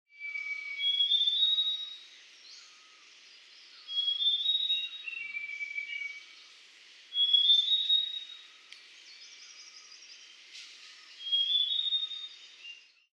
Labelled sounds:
Large Niltava (Niltava grandis)